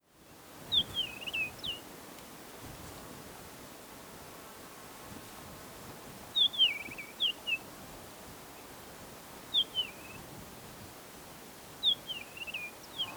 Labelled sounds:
Desert Wheatear (Oenanthe deserti)
- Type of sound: song
- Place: Douz, Kebili, Tunisia
- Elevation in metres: 20
- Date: 2016-02-13 12:00